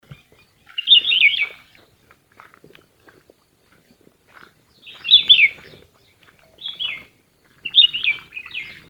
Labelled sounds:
Red-whiskered Bulbul (Pycnonotus jocosus)
- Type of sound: call, song
- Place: Cotarli, Sanguem, South Goa, Goa, India
- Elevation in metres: 20
- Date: 2014-08-15 09:00